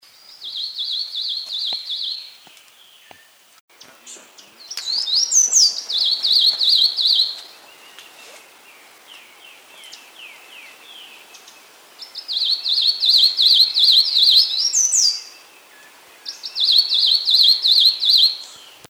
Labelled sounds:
Rufous-crowned Greenlet (Hylophilus poicilotis)
- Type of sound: song
- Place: Itatiaia National Park. Rio Maromba trail, Brazil
- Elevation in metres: 1300
- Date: 1997-09-18 06:58
- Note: Montane forest - 2 cuts, spontaneous and after playback